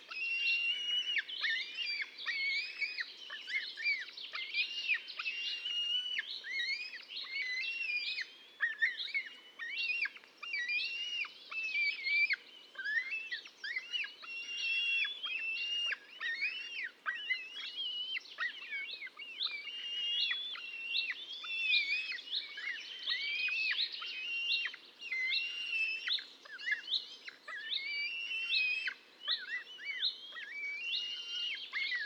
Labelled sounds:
White-tailed Eagle (Haliaeetus albicilla)
- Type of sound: begging call